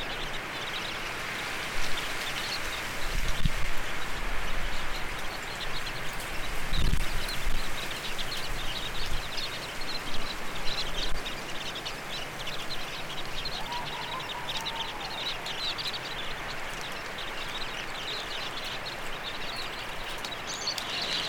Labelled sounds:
Western Sandpiper (Calidris mauri)
- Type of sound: call